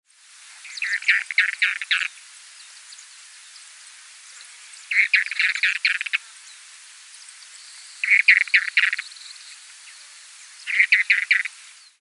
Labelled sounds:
Chotoy Spinetail (Schoeniophylax phryganophilus)
- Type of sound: song
- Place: Mercedes, Corrientes, Argentina
- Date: 1999-11-26